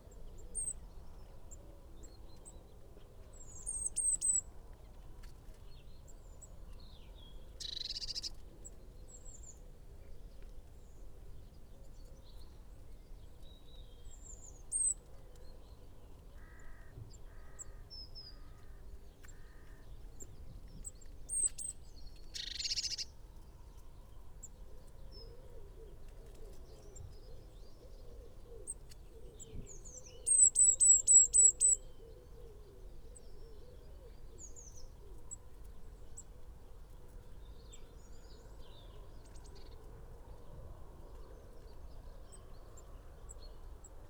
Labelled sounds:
Eurasian Blue Tit (Cyanistes caeruleus)